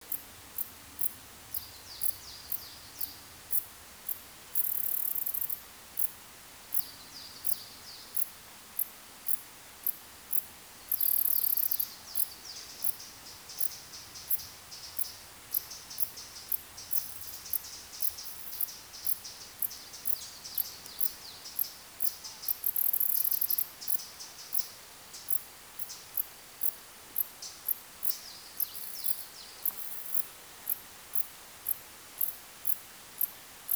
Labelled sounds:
Dark Bush-cricket (Pholidoptera griseoaptera)
- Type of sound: calling song, rivalry song
- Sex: male
- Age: adult
- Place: Belgium, Herbeumont, N. Libaipire
- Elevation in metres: 300
- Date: 1994-08-23
- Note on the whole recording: koor+rivaal op min 3 m,geen zon, 20°C, setting:3